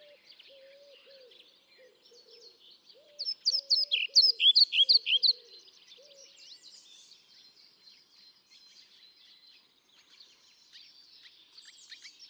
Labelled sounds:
European Pied Flycatcher (Ficedula hypoleuca)
- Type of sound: song